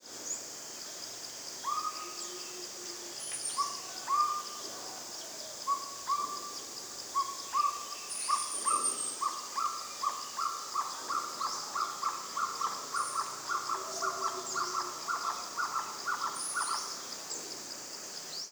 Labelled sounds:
Asian Barred Owlet (Glaucidium cuculoides)
- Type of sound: song
- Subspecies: bruegeli
- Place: Huay Tueng Tao, Chiang Mai, Thailand
- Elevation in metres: 360
- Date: 2018-04-18 10:40